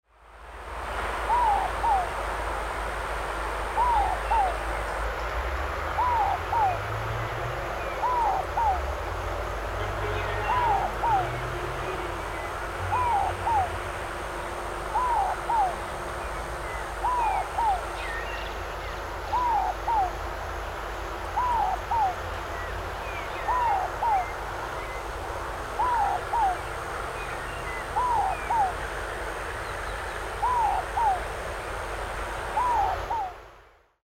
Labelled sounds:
Inca Dove (Columbina inca)
- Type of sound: song
- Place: Edificio DSEA, Campus Zamorano, San Antonio de Oriente., Honduras
- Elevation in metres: 800
- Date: 2014-07-02 03:30